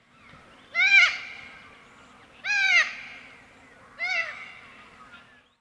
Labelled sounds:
Long-billed Corella (Cacatua tenuirostris)
- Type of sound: flight call
- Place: Wyperfeld National Park (near Yaapeet), Victoria, Australia
- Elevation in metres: 80
- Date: 2014-10-11 07:30